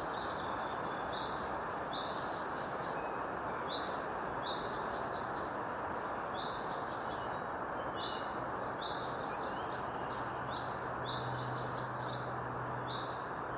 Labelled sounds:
Common Firecrest (Regulus ignicapilla)
- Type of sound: song